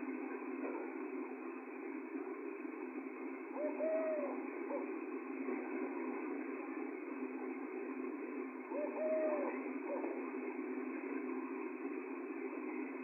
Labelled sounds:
Eurasian Collared Dove (Streptopelia decaocto)